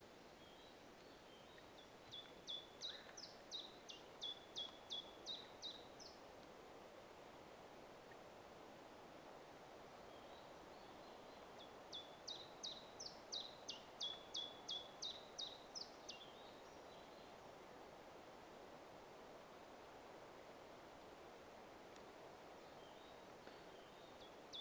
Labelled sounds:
Common Chiffchaff (Phylloscopus collybita)
- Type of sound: song
- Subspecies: abietinus
- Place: Zvenigovsky District, Mari El Republic, Russian Federation
- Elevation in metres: 120
- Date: 2013-05-04 11:30